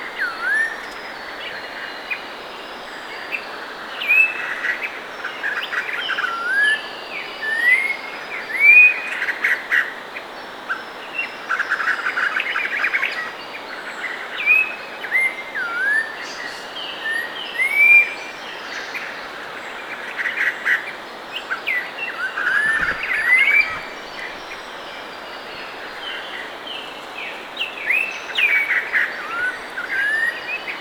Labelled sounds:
Tanzanian Illadopsis (Illadopsis distans)